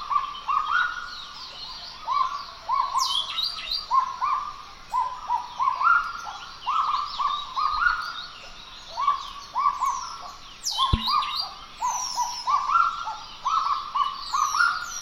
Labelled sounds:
Kagu (Rhynochetos jubatus)
- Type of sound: song